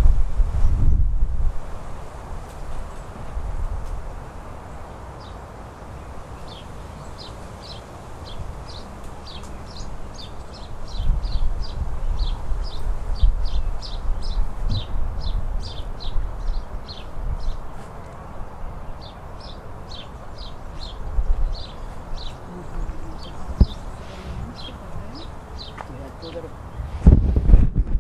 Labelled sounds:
House Sparrow (Passer domesticus)
- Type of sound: song